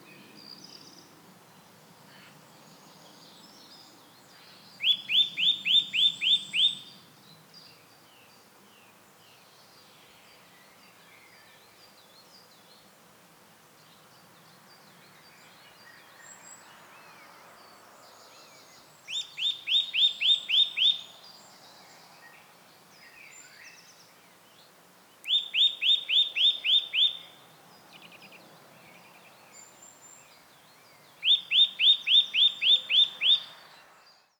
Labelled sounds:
Eurasian Nuthatch (Sitta europaea)
- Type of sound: song